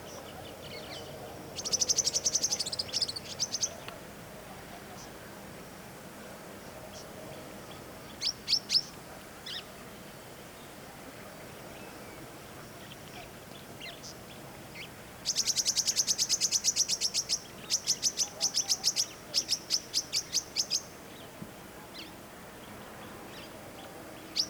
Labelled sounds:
Pin-tailed Whydah (Vidua macroura)
- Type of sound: call, song
- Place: University of Maiduguri, Campus, Nigeria
- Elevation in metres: 320
- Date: 2022-08-12 17:00